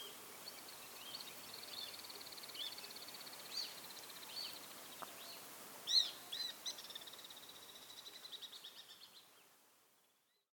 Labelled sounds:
Alpine Swift (Tachymarptis melba)
- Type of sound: flight call